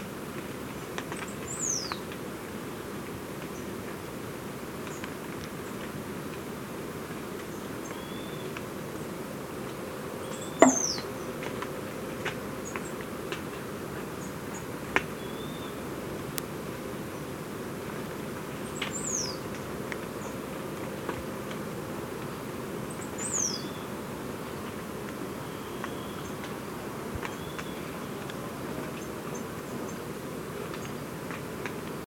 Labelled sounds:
Yellow-throated Tanager (Iridosornis analis)
- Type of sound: song